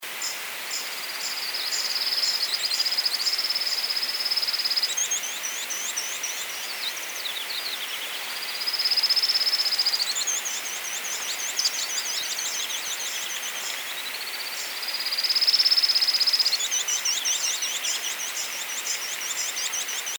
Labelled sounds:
Eye-ringed Thistletail (Asthenes palpebralis)
- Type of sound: song
- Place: Comas, Junín, Peru
- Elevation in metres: 3240
- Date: 2008-05-02 09:12